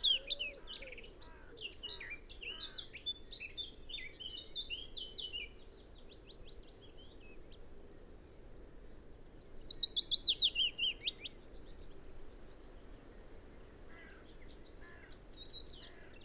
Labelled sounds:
Willow Warbler (Phylloscopus trochilus)
- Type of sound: song